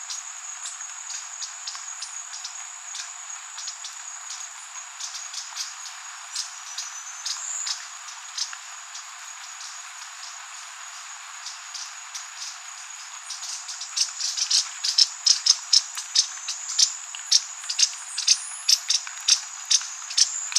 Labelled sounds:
Dusky-faced Tanager (Mitrospingus cassinii)